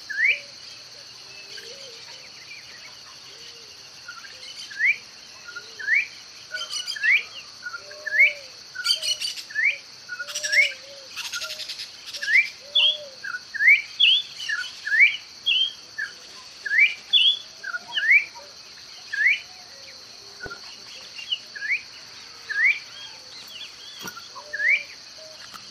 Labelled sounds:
Orange-backed Troupial (Icterus croconotus)
- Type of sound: song